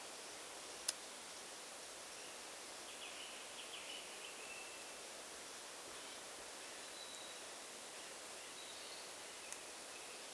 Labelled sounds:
Northern Goshawk (Accipiter gentilis)
- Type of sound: song